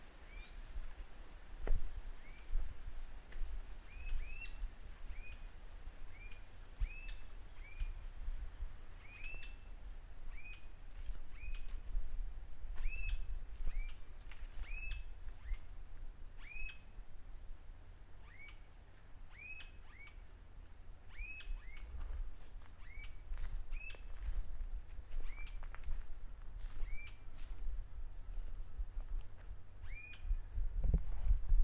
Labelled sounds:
Bluish-fronted Jacamar (Galbula cyanescens)
- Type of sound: call
- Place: Centro de Investigación y Conservación de Río Los Amigos (CICRA), Peru
- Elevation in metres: 260
- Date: 2019-07-04 10:36
- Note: not seen. 2 birds calling in middle canopy or low canopy